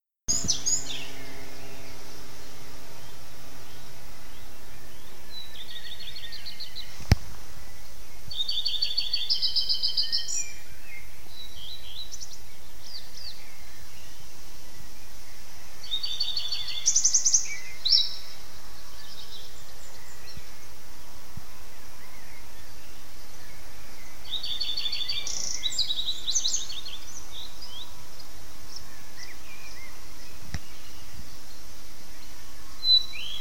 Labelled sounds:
Common Redstart (Phoenicurus phoenicurus)
- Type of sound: song
- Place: Remmerslund near Hedensted, Denmark
- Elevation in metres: 60
- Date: 2012-06-06
- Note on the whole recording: I can´t place the bird in the foreground